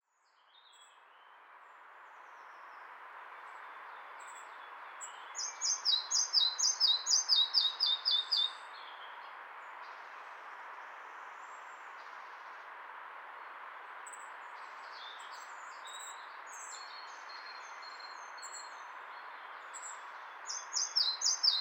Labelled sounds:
Red-breasted Flycatcher (Ficedula parva)
- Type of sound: song
- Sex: male
- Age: adult
- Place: Solna, Solna Municipality, Stockholm County, Sweden
- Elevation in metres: 40
- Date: 2022-05-22 11:30